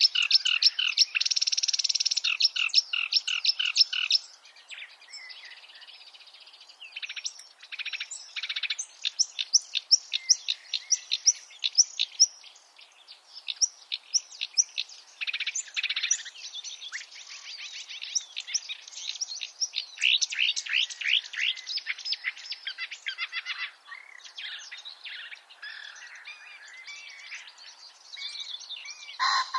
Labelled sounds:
Marsh Warbler (Acrocephalus palustris)
- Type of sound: song